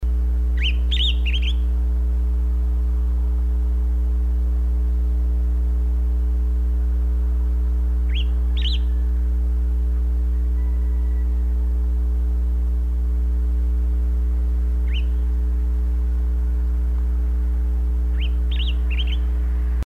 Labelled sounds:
Collared Finchbill (Spizixos semitorques)
- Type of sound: song
- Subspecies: cinereicapillus
- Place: Taiwan Taitung area, Taiwan
- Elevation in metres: 500
- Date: 2009-04-20 12:00